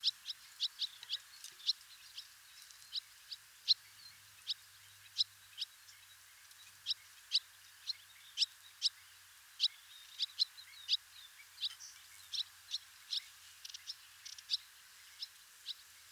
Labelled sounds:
Barn Swallow (Hirundo rustica)
- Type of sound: call
- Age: juvenile
- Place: Laguna de Texcoco, Texcoco Municipality, Estado de México, Mexico
- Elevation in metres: 2200
- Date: 2022-08-15 12:51